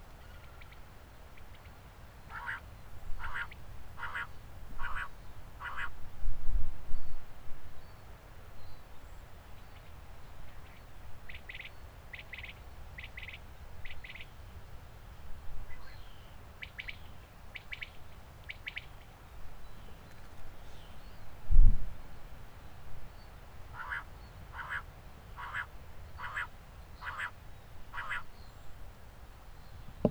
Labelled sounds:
Common Quail (Coturnix coturnix)
- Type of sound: song